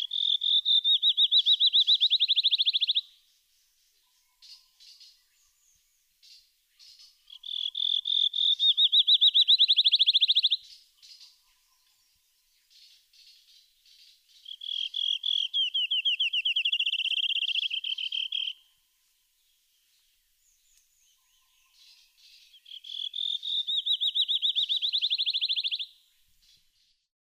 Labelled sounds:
Stripe-throated Jery (Neomixis striatigula)
- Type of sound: song